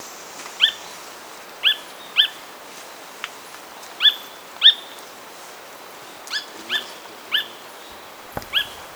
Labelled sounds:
Blackish Tapaculo (Scytalopus latrans)
- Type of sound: call
- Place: Reserva Forestal Protectora Alto Combeima Portal el Palmar - Corregimiento de Juntas, Ibagué, Tolima, Colombia
- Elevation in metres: 2100
- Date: 2023-05-13 09:17